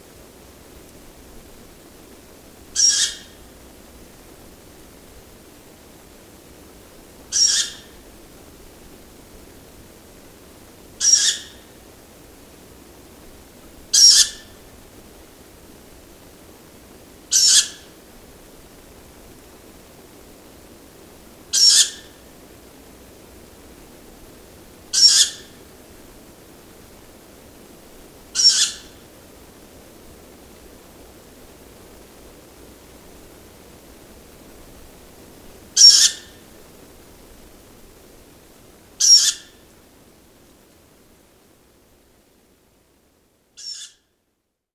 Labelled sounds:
Tawny Owl (Strix aluco)
- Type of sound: begging call